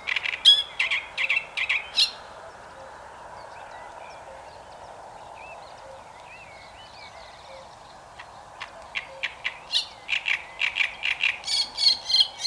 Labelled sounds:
Great Reed Warbler (Acrocephalus arundinaceus)
- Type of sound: song